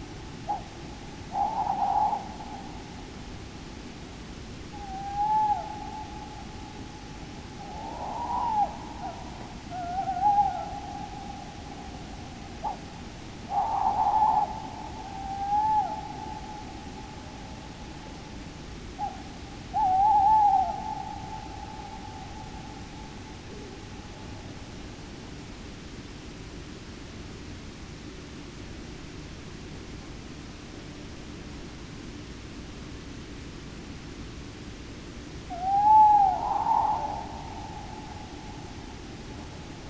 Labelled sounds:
Tawny Owl (Strix aluco)
- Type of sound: song